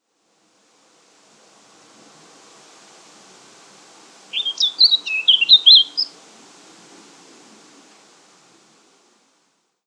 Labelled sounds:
Eurasian Blackcap (Sylvia atricapilla)
- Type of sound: flight song, song
- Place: Arnhem, Arnhem, Gelderland, Netherlands
- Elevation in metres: 10
- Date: 2019-04-14 01:38